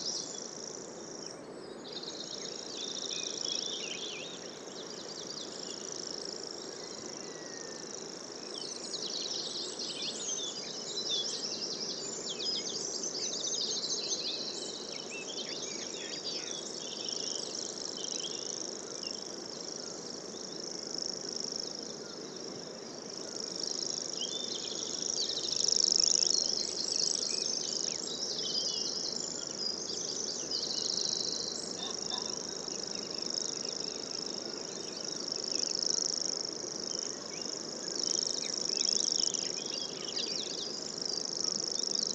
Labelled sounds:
Common Grasshopper Warbler (Locustella naevia)
- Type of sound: song